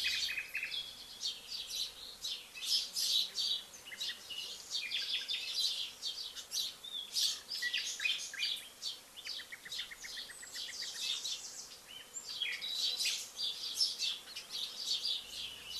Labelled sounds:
House Sparrow (Passer domesticus)